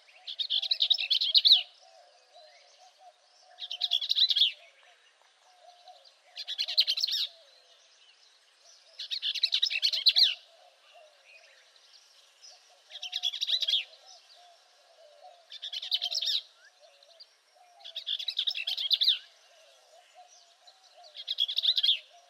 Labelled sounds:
Bell's Vireo (Vireo bellii)
- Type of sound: song